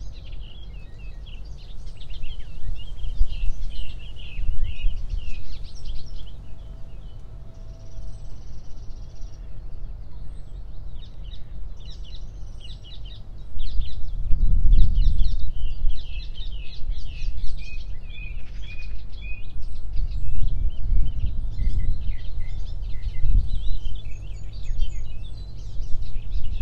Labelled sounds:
Icterine Warbler (Hippolais icterina)
- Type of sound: song